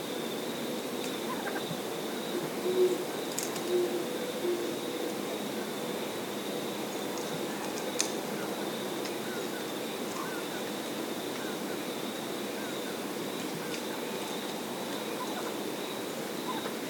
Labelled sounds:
Western Screech Owl (Megascops kennicottii)
- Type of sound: begging call, call, song
- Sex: female, male
- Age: adult
- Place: Rubio Canyon, Altadena, San Gabriel Mountains, Los Angeles County, California, United States
- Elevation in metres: 550
- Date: 2020-03-31 19:38
- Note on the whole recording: Female solicitation (and/or begging) calls Occasional male bouncing ball calls. Recorded at dusk in a deep canyon with canyon live oak, California Bay, bigleaf maple, and chaparral. Only about 100 meters from some houses with occasional human voices. Equipment: Sony PCM-M10, Sennheiser ME62, and a Telinga 22 inch parabola hand-held. Edits: trimmed and normalized to -3 dB